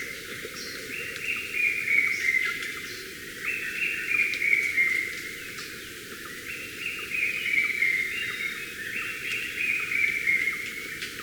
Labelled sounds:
Barred Long-tailed Cuckoo (Cercococcyx montanus)
- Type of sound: song